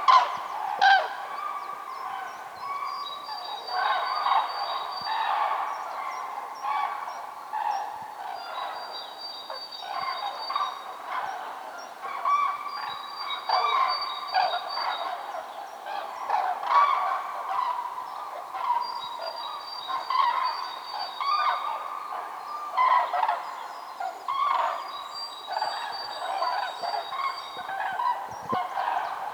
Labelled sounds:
Great Tit (Parus major)
- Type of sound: song